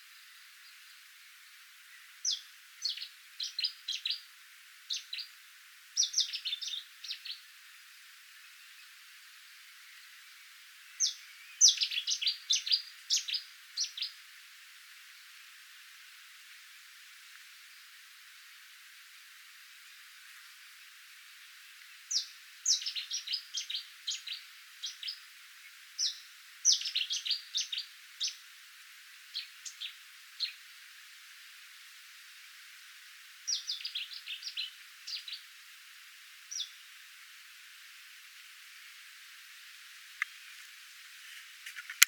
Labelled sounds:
Cetti's Warbler (Cettia cetti)
- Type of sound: song